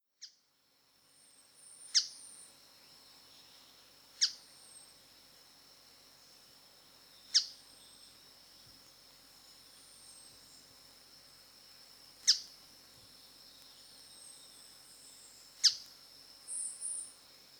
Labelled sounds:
Black-and-cinnamon Fantail (Rhipidura nigrocinnamomea)
- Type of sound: call
- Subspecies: nigrocinnamomea
- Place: Mount Apo National Park, Mindanao, Philippines
- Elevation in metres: 1280
- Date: 1985-03-23 07:00